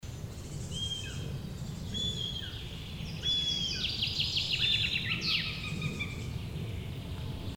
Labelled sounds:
Northern Goshawk (Accipiter gentilis)
- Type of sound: begging call, call
- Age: juvenile
- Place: Püspökhatvan, Váci, Pest County, Hungary
- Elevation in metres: 240
- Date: 2016-06-19 12:52
- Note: The recording was not modified. A recently fledged juvenile was calling near the nest, and one of the adults (not seen) responded